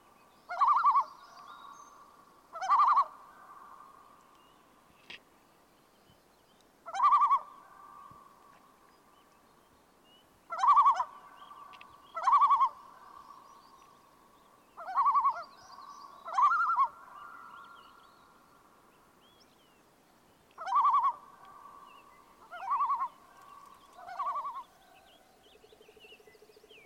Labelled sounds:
Common Loon (Gavia immer)
- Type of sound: duet